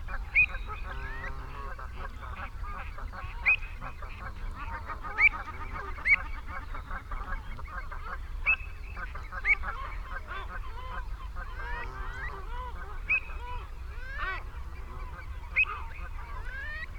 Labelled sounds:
Pied Avocet (Recurvirostra avosetta)
- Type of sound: call